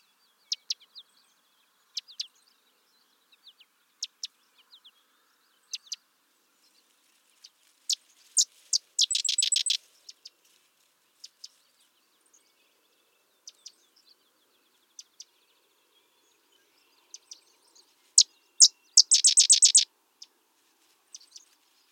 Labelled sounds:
Sedge Wren (Cistothorus stellaris)